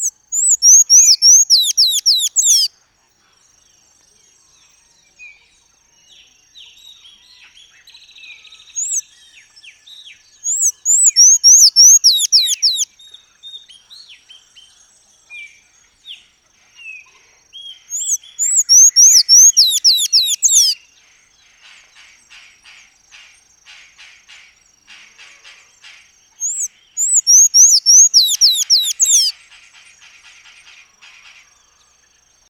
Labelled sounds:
Sayaca Tanager (Thraupis sayaca)
- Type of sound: song